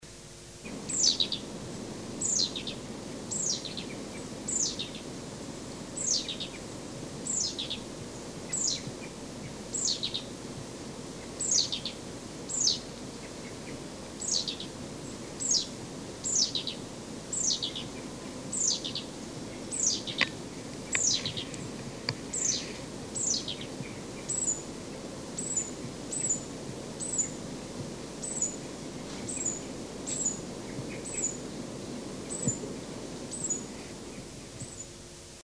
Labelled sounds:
Mountain Wren (Troglodytes solstitialis)
- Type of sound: alarm call
- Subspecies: macrourus
- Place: Huánuco: Paty Trail, Peru
- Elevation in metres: 2400
- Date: 1983-11-18